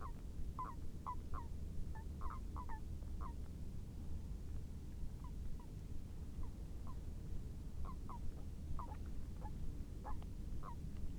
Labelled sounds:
Common Toad (Bufo bufo)
- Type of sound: advertisement call